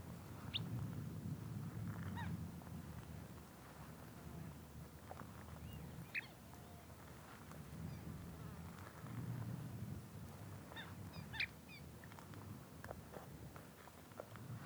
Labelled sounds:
Two-banded Plover (Charadrius falklandicus)
- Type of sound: call
- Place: Mostardas, Rio Grande do Sul, Brazil
- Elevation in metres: 10
- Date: 2018-11-15 15:30